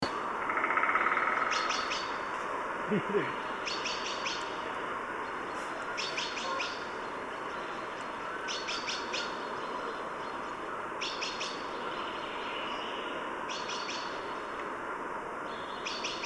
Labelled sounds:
White-backed Woodpecker (Dendrocopos leucotos)
- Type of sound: drumming
- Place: Umeå Municipality, Västerbottens län, Sweden
- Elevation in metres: 0
- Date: 2021-04-04 06:14